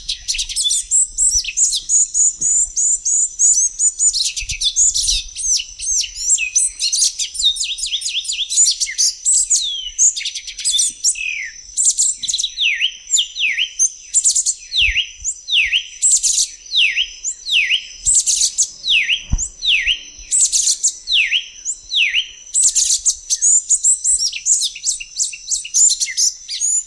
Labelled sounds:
Ochre-breasted Tanager (Chlorothraupis stolzmanni)
- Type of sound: song
- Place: La Union Road, 6.5 km NW of Alto Tambo, Esmeraldas, Ecuador
- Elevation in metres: 650
- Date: 2014-03-23 06:30